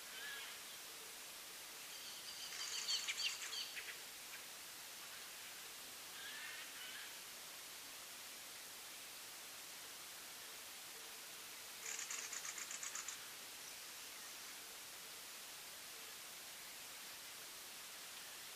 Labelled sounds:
Mistle Thrush (Turdus viscivorus)